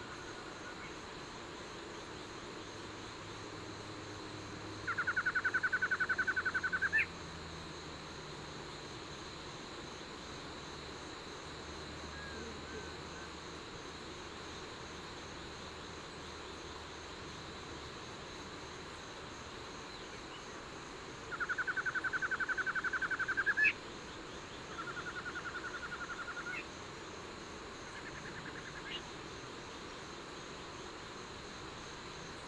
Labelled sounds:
Black-crowned Antshrike (Thamnophilus atrinucha)
- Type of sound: song